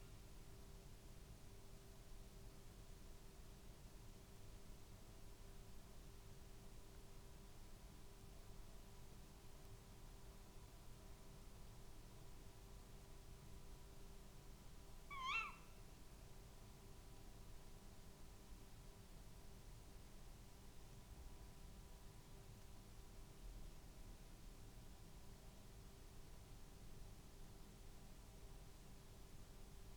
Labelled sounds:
Tawny Owl (Strix aluco)